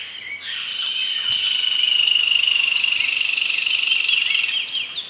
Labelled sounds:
Grey-crowned Woodpecker (Colaptes auricularis)
- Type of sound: call
- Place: La Maria, Colima, Mexico
- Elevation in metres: 1200
- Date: 2002-03-27 11:30
- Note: ID certainty 100%. (Archiv. tape 142 side B track 53 seq. A)